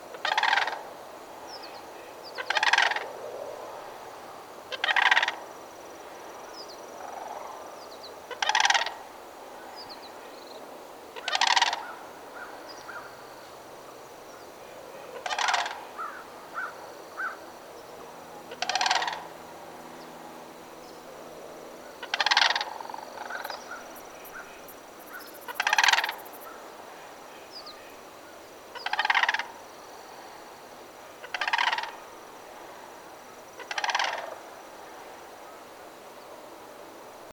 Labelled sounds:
Sandhill Crane (Antigone canadensis)
- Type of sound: call